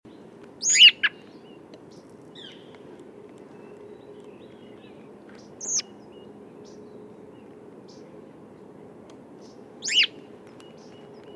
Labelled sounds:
American Robin (Turdus migratorius)
- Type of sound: call
- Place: Deer Creek Hills Preserve, Sacramento County, California, United States
- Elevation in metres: 60
- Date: 2017-02-24 07:45
- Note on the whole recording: Various calls from two interacting robins; note the squeeky calls ("Tseerp" by terminology of Pieplow 2017); narration at end